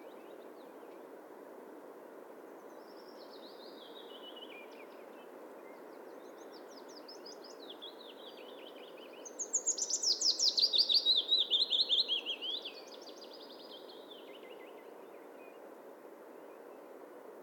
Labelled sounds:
Willow Warbler (Phylloscopus trochilus)
- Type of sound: song